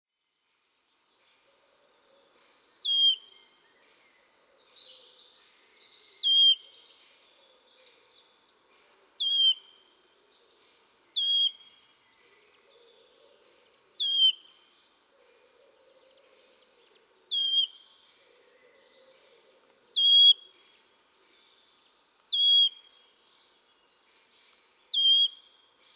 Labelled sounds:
Wood Warbler (Phylloscopus sibilatrix)
- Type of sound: alarm call
- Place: Källedalen, Fröstorp, Tibro, Västergötland, Sweden
- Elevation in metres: 140
- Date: 2015-05-01 10:12